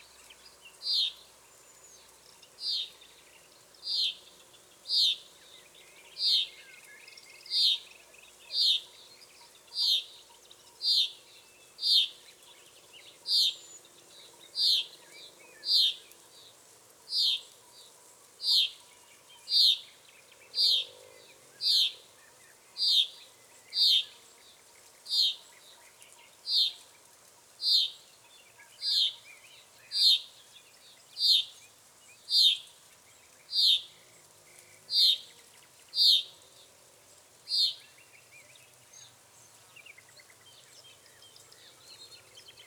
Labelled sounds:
Common Chaffinch (Fringilla coelebs)
- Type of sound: rain call